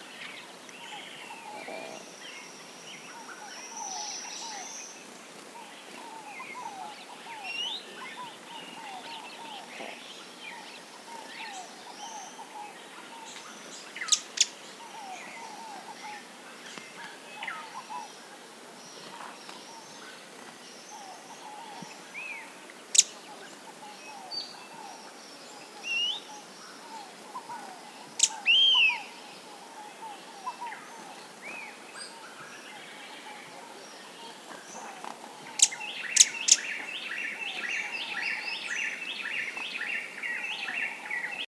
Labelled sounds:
Minas Gerais Tyrannulet (Phylloscartes roquettei)
- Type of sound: call